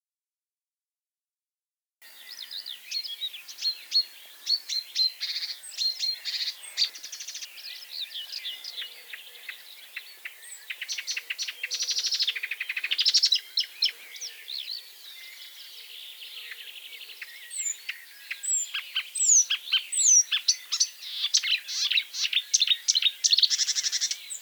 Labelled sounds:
Marsh Warbler (Acrocephalus palustris)
- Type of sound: dawn song, imitation, song
- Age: adult
- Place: flowering field, Hagenheim/Hofstetten, Landsbergam Lech, Upper Bavaria, Bavaria, Germany
- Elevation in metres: 700
- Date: 2022-05-29 5:28
- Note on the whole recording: arrived at the end of May in a big a tleast 3 years old flowerung field, sings intensively, often to see on a long stem from previous year